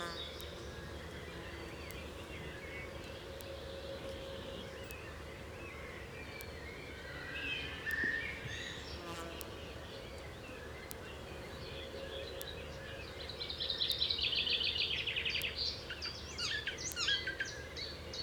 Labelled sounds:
Icterine Warbler (Hippolais icterina)
- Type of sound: song